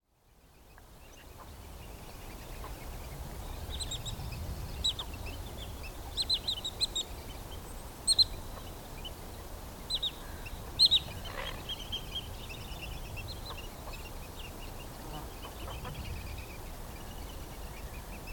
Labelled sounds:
Wood Sandpiper (Tringa glareola)
- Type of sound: call, flight call
- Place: Robertsfors Ö, Robertsfors Municipality, Västerbottens län, Sweden
- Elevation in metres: 0
- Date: 2022-07-25 05:00
- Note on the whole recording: Passive Recording with SM4